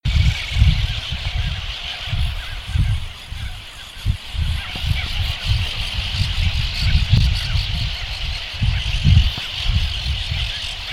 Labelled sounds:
Least Auklet (Aethia pusilla)
- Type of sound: call
- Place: Gambell, Nome, Alaska, United States
- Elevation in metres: 10
- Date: 2017-06-01 07:30
- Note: large mixed colony